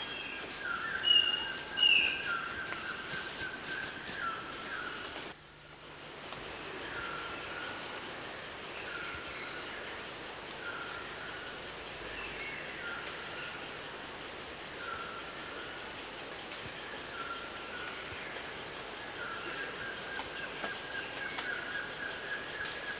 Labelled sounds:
Band-tailed Barbthroat (Threnetes ruckeri)
- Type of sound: song